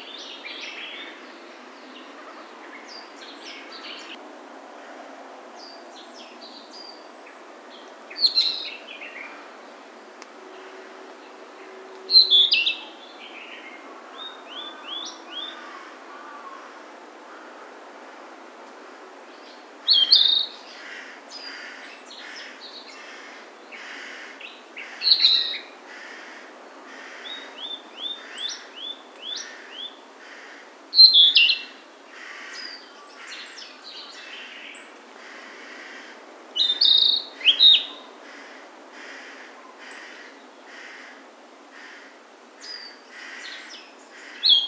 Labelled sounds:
Narcissus Flycatcher (Ficedula narcissina)
- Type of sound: song